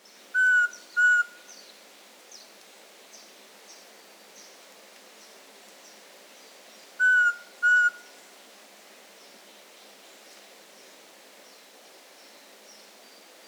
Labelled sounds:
East Brazilian Pygmy Owl (Glaucidium minutissimum)
- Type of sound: song
- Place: Camacan, Bahia, Brazil
- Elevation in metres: 850
- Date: 2021-07-07 7:00